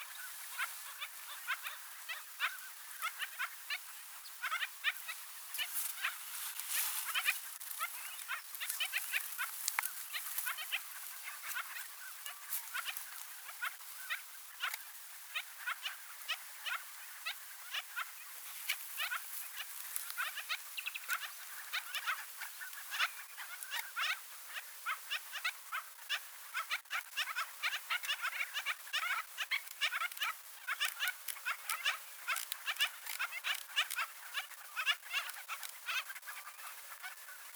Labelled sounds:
Black Skimmer (Rynchops niger)
- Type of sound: call
- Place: Paredones, Ahome, Sinaloa, Mexico
- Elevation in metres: 0
- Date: 2020-01-12 07:30